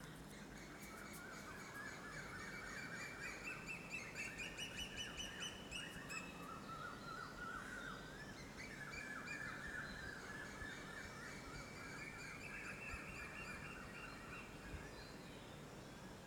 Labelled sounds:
Asian Koel (Eudynamys scolopaceus)
- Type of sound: call
- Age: adult
- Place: Thane taluka (near Thane), Thane, Maharashtra, India
- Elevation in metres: 20
- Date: 2020-04-22 04:51
- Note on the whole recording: The recording has not been modified, it has been uploaded as recorded. Multiple individuals can be heard responding to the calls. Month of May is also breeding season for this species. Bird not seen but were heard from tree canopy